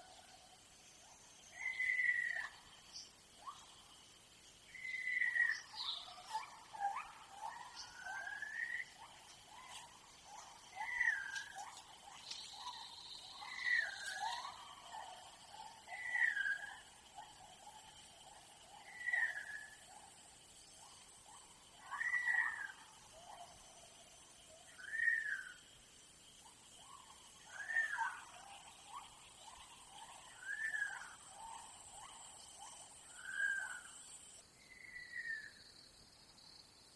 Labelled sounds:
Rufous-tailed Shama (Copsychus pyrropygus)
- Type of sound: song